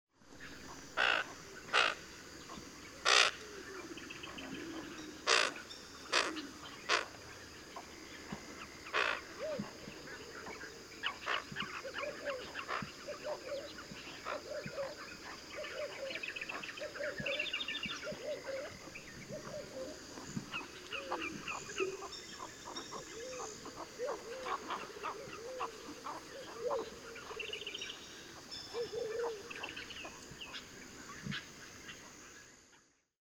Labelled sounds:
Western Cattle Egret (Bubulcus ibis)
- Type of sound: flight call
- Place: Bilen Lodge area, Ethiopia
- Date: 2015-12-07 7:30
- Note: Different calls